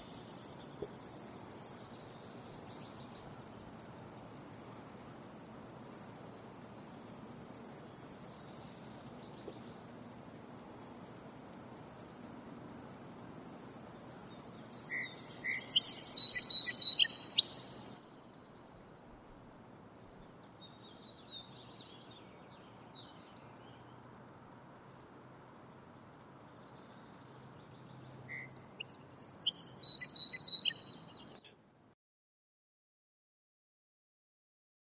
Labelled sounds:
Song Sparrow (Melospiza melodia)
- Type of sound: song